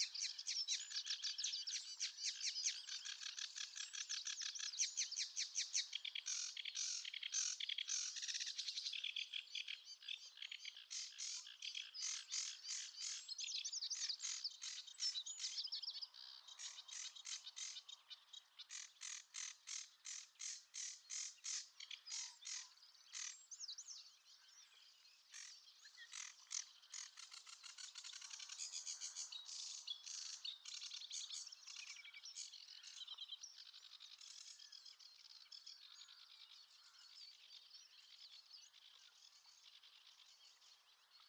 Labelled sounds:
Sedge Warbler (Acrocephalus schoenobaenus)
- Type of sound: song